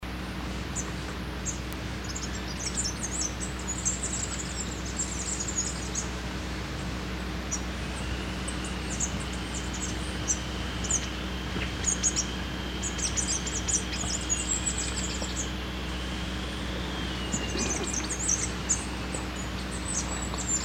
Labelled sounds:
Blue-capped Tanager (Sporathraupis cyanocephala)
- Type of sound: song
- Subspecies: cyanocephala
- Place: Pichincha: Tandayapa ridge 3 km SSW Tandayapa, Ecuador
- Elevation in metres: 2250
- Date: 1997-03-25